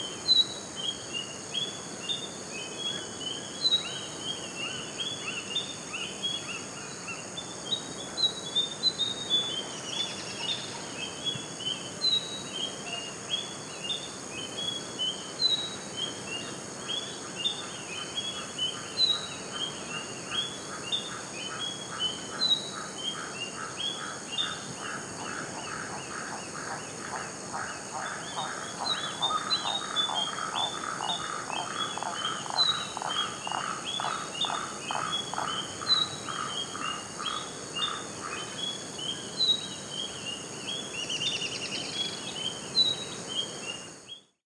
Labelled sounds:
Large-billed Gerygone (Gerygone magnirostris)
- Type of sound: song